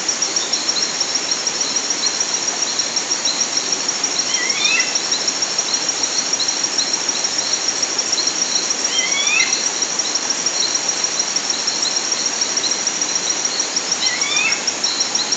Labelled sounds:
Spectacled Thrush (Turdus nudigenis)
- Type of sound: call